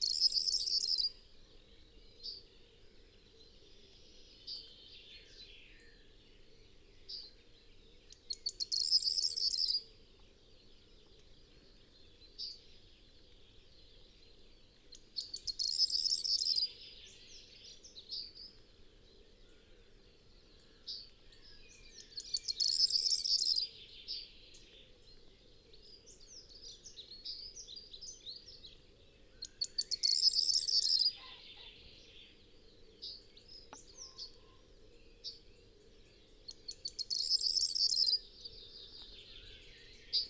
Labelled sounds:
Corn Bunting (Emberiza calandra)
- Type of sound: song